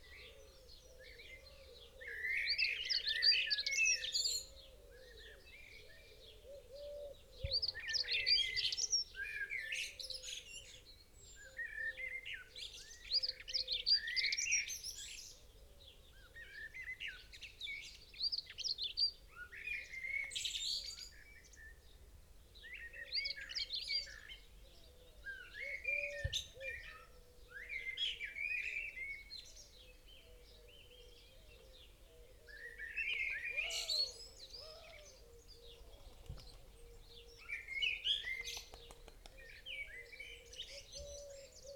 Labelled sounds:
Dunnock (Prunella modularis)
- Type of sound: song
- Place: Ryedale District (near Helperthorpe), North Yorkshire, England, United Kingdom
- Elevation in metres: 80
- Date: 2013-05-22 05:09